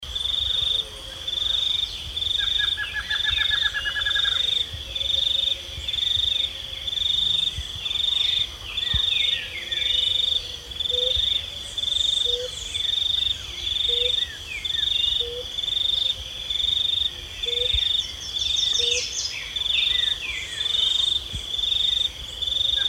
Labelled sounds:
Lined Antshrike (Thamnophilus tenuepunctatus)
- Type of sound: song
- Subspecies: berlepschi
- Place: Zamora-Chinchipe: below La Cruz, Ecuador
- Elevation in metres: 970
- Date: 2004-02-13 08:20
- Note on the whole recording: Patch of semi-humid forest in cultivated area